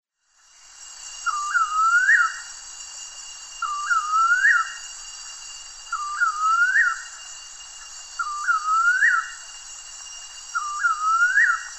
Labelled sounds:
Silky-tailed Nightjar (Antrostomus sericocaudatus)
- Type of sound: song
- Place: Carajás, Aguas Claras area, Pará, Brazil
- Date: 2005-01-20 18:30
- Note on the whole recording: ID certainty 100%. (Archiv. tape 357 side A track 7 seq. B)